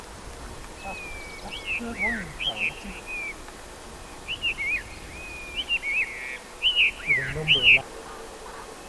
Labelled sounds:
Plain Laughingthrush (Pterorhinus davidi)
- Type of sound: call, song
- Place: Xining, Qinghai, China
- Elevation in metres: 2600
- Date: 2014-07-01 16:00